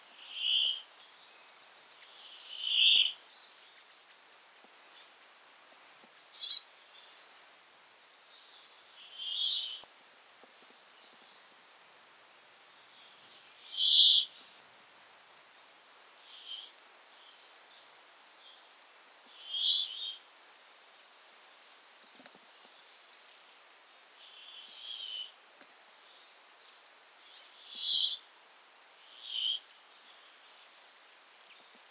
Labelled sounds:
Brambling (Fringilla montifringilla)
- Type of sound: call
- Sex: male
- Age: adult
- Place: Gmina Krynica-Zdrój (near Krynica-Zdrój), nowosądecki, Małopolskie, Poland
- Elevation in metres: 1100
- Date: 2021-04-10 10:00